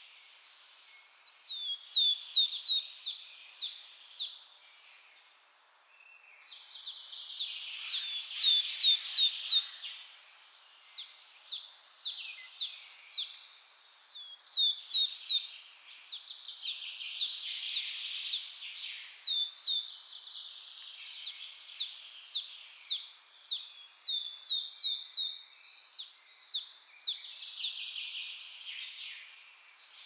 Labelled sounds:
Willow Tit (Poecile montanus)
- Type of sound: song